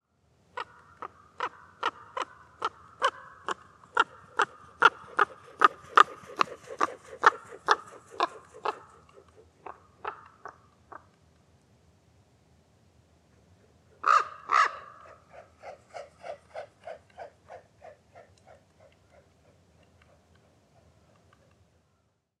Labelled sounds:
Northern Raven (Corvus corax)
- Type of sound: call
- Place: Umeå stad, Västerbottens län, Sweden
- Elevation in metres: 10
- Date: 2024-03-09 07:00